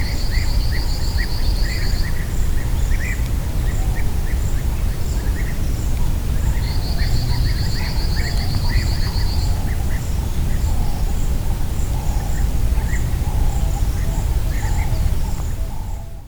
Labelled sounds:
European Bee-eater (Merops apiaster)
- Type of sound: flight call
- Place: Mosi-oa-Tunya NP, Livingstone, Southern, Zambia
- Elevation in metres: 900
- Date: 2013-03-06 08:00